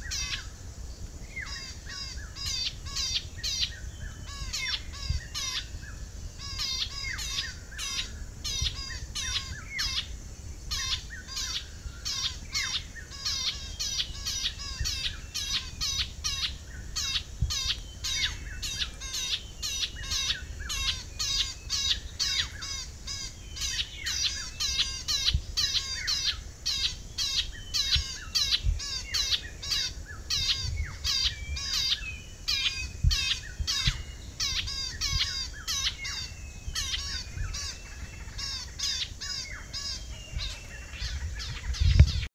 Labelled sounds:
Hartert's Camaroptera (Camaroptera harterti)
- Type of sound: call